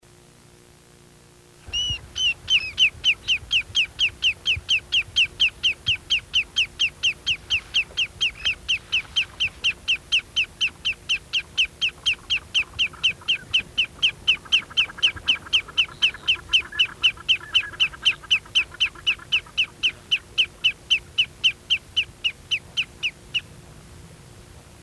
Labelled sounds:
Lesser Yellowlegs (Tringa flavipes)
- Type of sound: alarm call
- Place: Jujuy: Laguna Runtuyoc, Argentina
- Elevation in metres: 3500
- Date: 2009-03-22 11:25
- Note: Tape ref. B 672-681